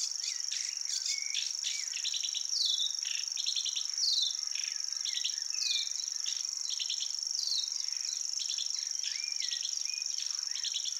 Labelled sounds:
Common Grasshopper Warbler (Locustella naevia)
- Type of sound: song